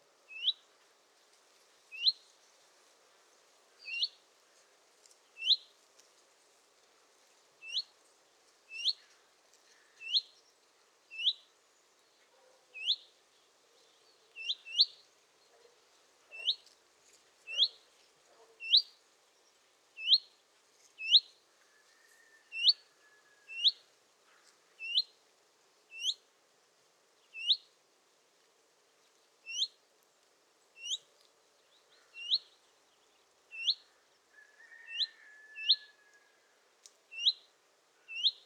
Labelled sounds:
Willow Warbler (Phylloscopus trochilus)
- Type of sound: call